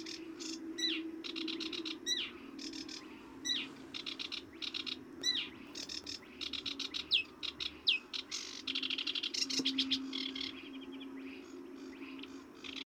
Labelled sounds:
Marsh Warbler (Acrocephalus palustris)
- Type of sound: song